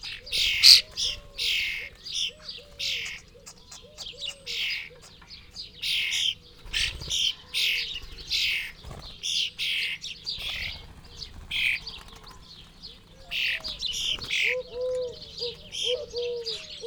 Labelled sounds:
Common Starling (Sturnus vulgaris)